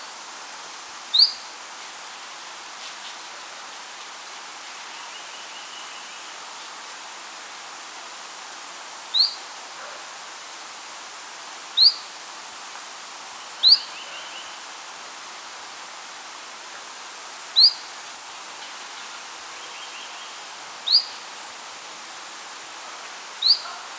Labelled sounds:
Common Chiffchaff (Phylloscopus collybita)
- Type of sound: call